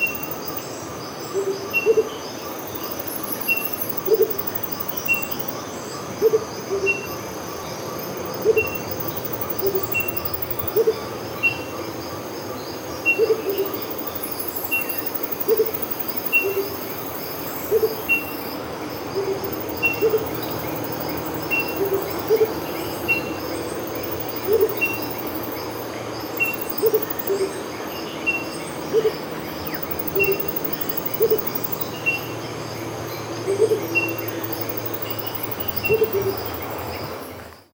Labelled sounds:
Amazonian Motmot (Momotus momota)
- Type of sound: song